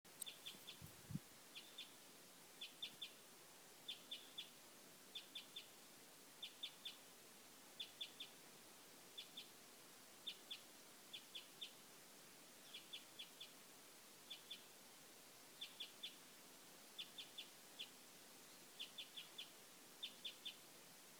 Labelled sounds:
Red Crossbill (Loxia curvirostra)
- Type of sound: call, flight call
- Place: Upper Porcupine Springs Campground, Cassia Co., Idaho, United States
- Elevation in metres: 2100
- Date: 2013-07-20 12:30